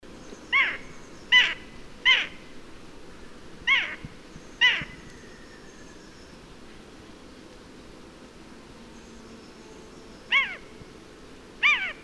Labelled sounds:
Eurasian Jay (Garrulus glandarius)
- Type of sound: call
- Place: Santa Maria de les Esglésies, El Bages, Catalunya, Spain
- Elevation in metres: 480
- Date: 2018-04-03 10:30